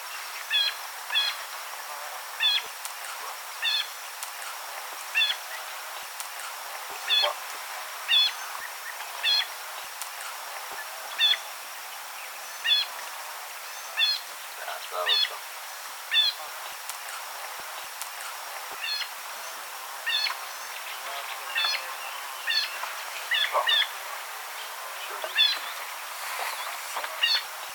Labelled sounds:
Grey-backed Camaroptera (Camaroptera brevicaudata)
- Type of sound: call
- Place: Babati, Arusha Region, Tanzania
- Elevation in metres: 950
- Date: 2018-06-09 11:30